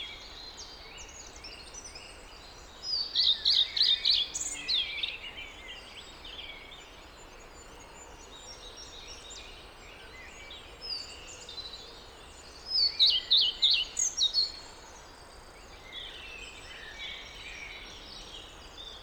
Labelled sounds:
European Pied Flycatcher (Ficedula hypoleuca)
- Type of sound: song